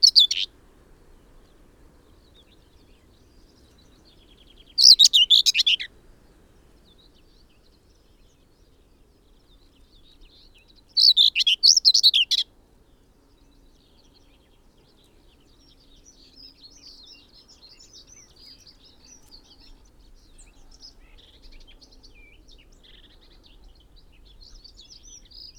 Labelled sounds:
Common Whitethroat (Curruca communis)
- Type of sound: song